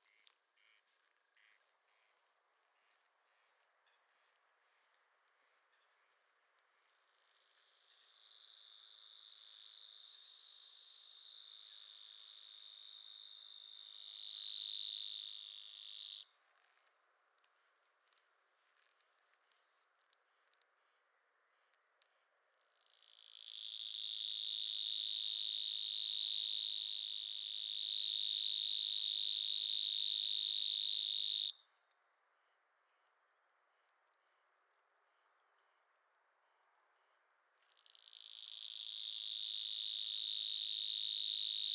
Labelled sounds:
Savi's Warbler (Locustella luscinioides)
- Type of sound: song